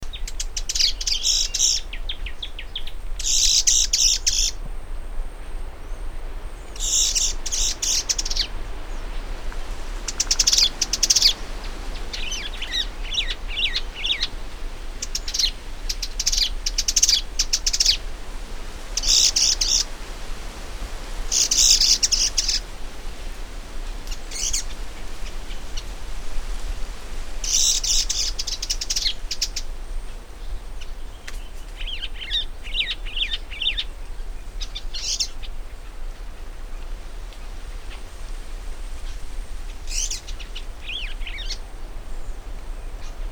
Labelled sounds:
Red-tailed Vanga (Calicalicus madagascariensis)
- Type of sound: call
- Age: juvenile
- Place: Montagne des Français, Madagascar
- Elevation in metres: 320
- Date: 2021-05-08 11:20